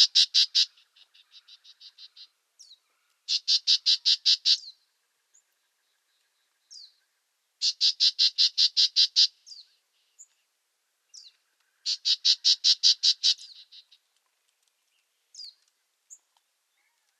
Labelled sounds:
Black-tailed Gnatcatcher (Polioptila melanura)